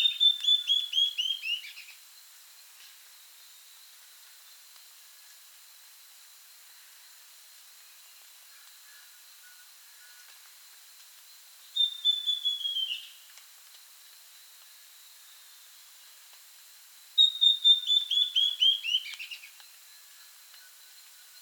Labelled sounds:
Southern Chestnut-tailed Antbird (Sciaphylax hemimelaena)